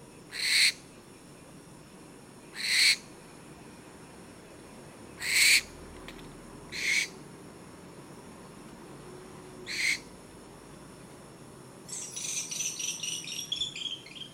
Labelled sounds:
American Barn Owl (Tyto furcata)